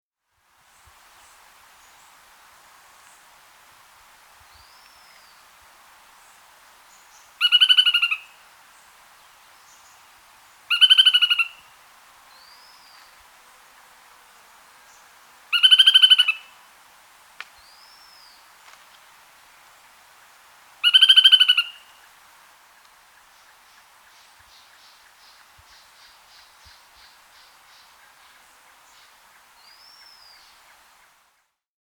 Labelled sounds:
Spillmann's Tapaculo (Scytalopus spillmanni)
- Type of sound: song
- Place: R.N. Rio Blanco, Caldas, Colombia
- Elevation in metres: 2600
- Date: 2009-12-29 12:00